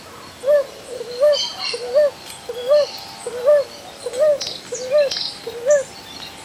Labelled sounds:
Ruddy Ground Dove (Columbina talpacoti)
- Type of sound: song
- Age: adult
- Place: Reserva do Setor Sítio de Recreio Caraíbas-Goiânia, Goiás, Brazil
- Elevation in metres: 750
- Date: 2020-03-28 8:12